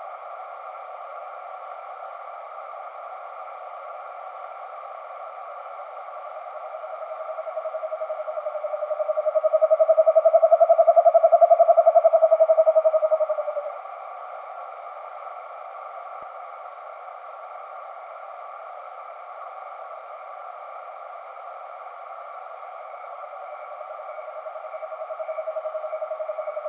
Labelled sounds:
Yungas Screech Owl (Megascops hoyi)
- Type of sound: song